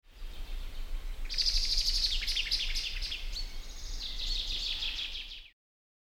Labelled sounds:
Common Blackbird (Turdus merula)
- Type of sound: alarm call
- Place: Gmina Lipowiec Kościelny, mławski, mazowieckie, Poland
- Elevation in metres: 160
- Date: 2017-04-02 12:00